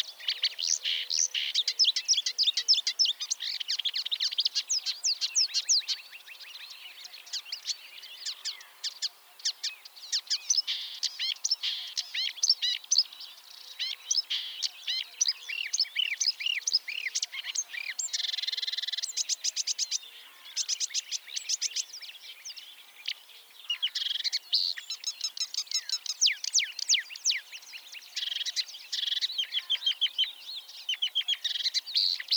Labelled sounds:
Marsh Warbler (Acrocephalus palustris)